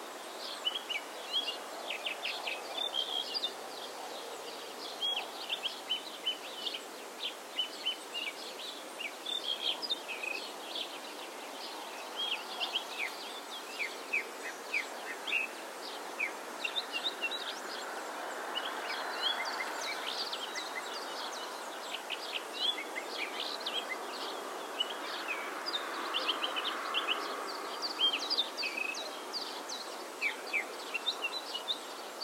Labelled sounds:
Eurasian Blackcap (Sylvia atricapilla)